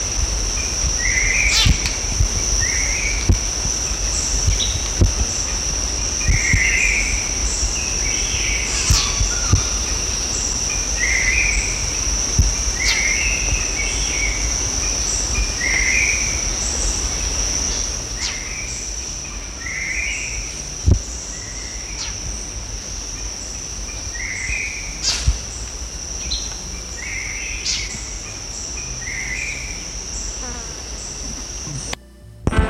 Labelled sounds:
Visayan Blue Fantail (Rhipidura samarensis)
- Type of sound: call
- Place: Rajah Sikatuna NP, Bohol, Philippines
- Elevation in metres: 380
- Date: 1997-02-11 09:30